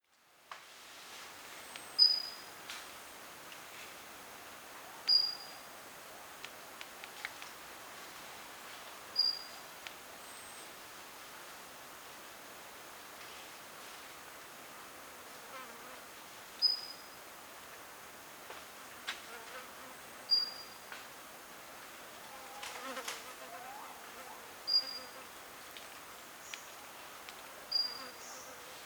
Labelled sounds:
Sakhalin Leaf Warbler (Phylloscopus borealoides)
- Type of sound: call
- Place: Khlong Suan, Khlong Saeng Wildlife Sanctuary, Suratthani Province, Thailand
- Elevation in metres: 110
- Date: 2016-02-08 08:00